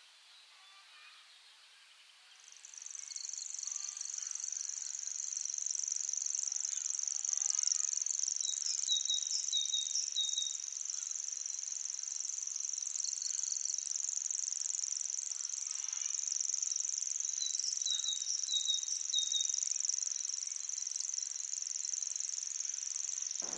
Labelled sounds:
Common Grasshopper Warbler (Locustella naevia)
- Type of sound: song